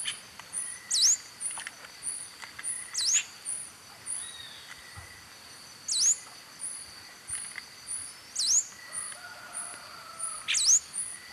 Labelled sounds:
Swallow-tailed Hummingbird (Eupetomena macroura)
- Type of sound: dawn song